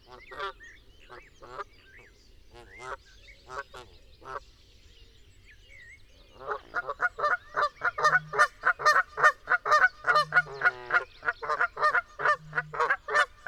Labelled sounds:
Canada Goose (Branta canadensis)